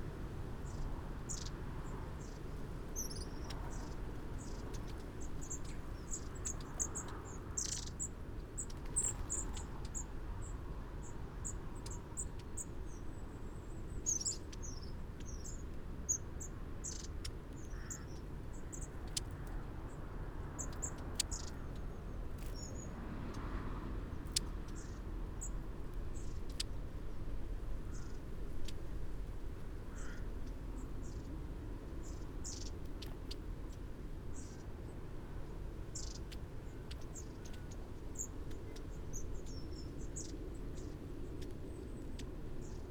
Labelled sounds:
Long-tailed Tit (Aegithalos caudatus)